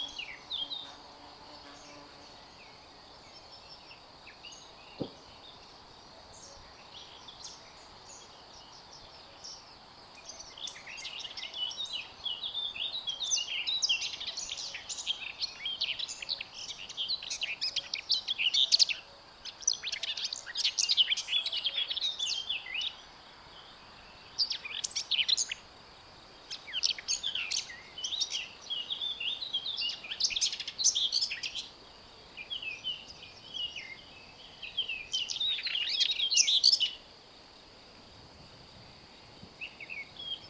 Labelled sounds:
Common Whitethroat (Curruca communis)